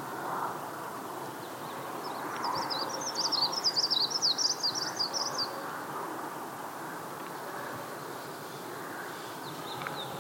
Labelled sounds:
Two-barred Warbler (Phylloscopus plumbeitarsus)
- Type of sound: song